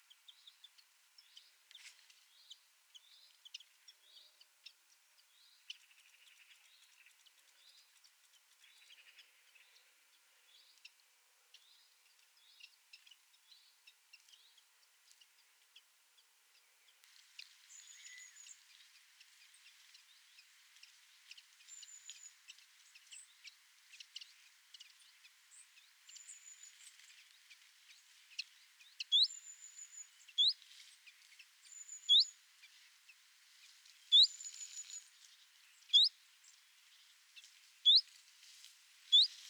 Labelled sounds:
Common Chiffchaff (Phylloscopus collybita)
- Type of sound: alarm call, call, fluttering calls
- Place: Herblay, Val-d'Oise, Île-de-France, France
- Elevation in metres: 20
- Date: 2019-01-05 09:00
- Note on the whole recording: A bird showing intermediate features between tristis and collybita (and not necesarily a real hybrid of course) These very thin - almost Citril Finch like - calls were made as the excited bird was moving its wings quickly, in response to an other Chiffchaff. They are almost inaudible to a human ear